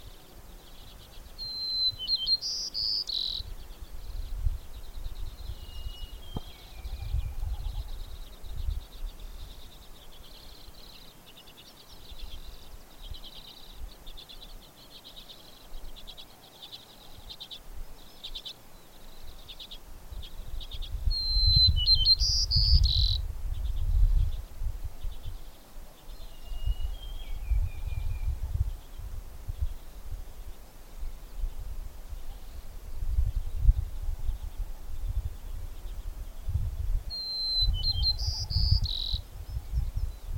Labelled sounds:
White-crowned Sparrow (Zonotrichia leucophrys)
- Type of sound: song
- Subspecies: gambelii
- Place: Salmon Lake, Nome Census Area, Alaska, United States
- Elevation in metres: 140
- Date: 2017-06-04 08:30